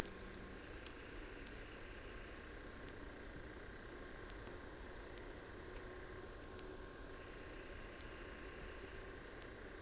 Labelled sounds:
European Nightjar (Caprimulgus europaeus)
- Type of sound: song
- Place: Ekerö Municipality, Stockholms län, Sweden
- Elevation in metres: 40
- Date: 2020-05-28 01:24
- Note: Recording was modified by cout out of unnescessary noise; highpassfilter applied and moderate amplification